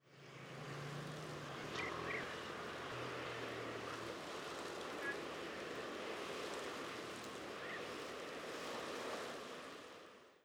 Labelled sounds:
European Bee-eater (Merops apiaster)
- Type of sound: flight call
- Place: Breskens, Telpost, Netherlands
- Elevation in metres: 10
- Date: 2021-05-09 16:47
- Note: During migration counting session with lots of good birds!